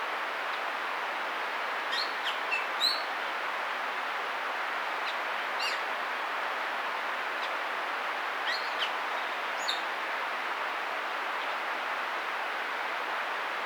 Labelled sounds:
Austral Blackbird (Curaeus curaeus)